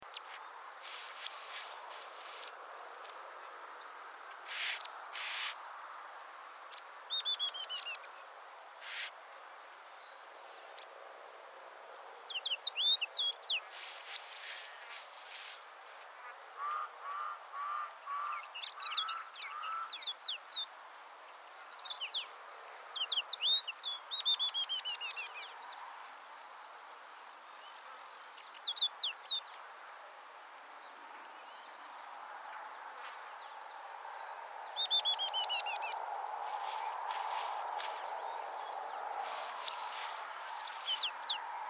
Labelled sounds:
Yellow-mantled Widowbird (Euplectes macroura)
- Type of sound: song
- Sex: male
- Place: Malawi, Lilongwe airport dambo, Central Region
- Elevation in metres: 1220
- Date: 2015-12-04 08:05